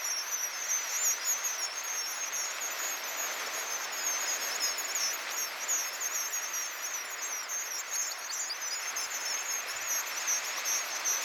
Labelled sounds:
Black Guillemot (Cepphus grylle)
- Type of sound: song